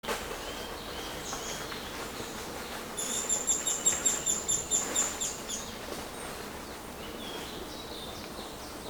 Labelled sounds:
Japanese Pygmy Woodpecker (Yungipicus kizuki)
- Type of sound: song
- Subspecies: permutatus
- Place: Khasanskiy rayon, Primorskiy kray, Russian Federation
- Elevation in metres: 130
- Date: 2015-05-28 08:30